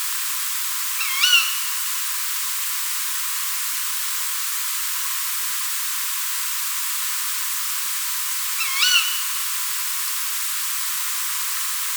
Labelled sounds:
Tawny Owl (Strix aluco)
- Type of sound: call